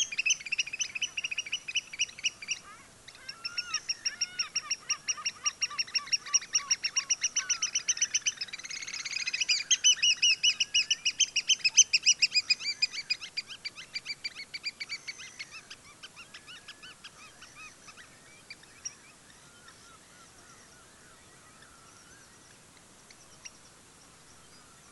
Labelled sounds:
Eurasian Oystercatcher (Haematopus ostralegus)
- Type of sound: flight call